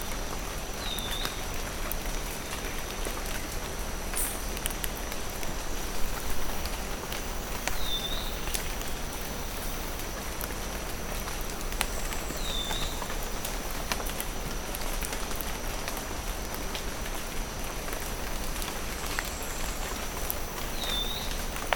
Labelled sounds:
Bornean Black-capped Babbler (Pellorneum capistratoides)
- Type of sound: song
- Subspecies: morrelli
- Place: Poring Hot Springs, Sabah (Malaysia), Malaysia
- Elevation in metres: 560
- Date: 2019-04-04 06:30